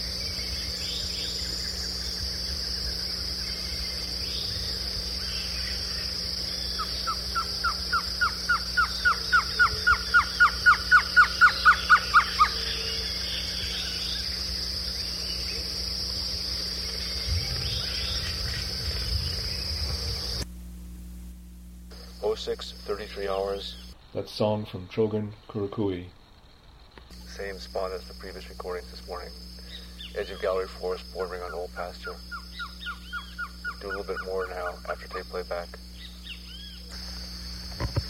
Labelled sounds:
Blue-crowned Trogon (Trogon curucui)
- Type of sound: song